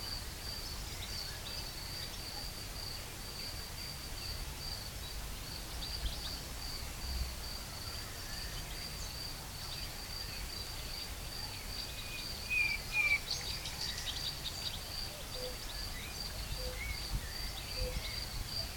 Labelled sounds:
Common Cuckoo (Cuculus canorus)
- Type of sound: song